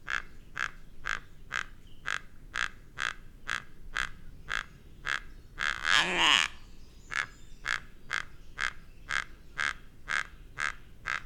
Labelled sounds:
Horned Guan (Oreophasis derbianus)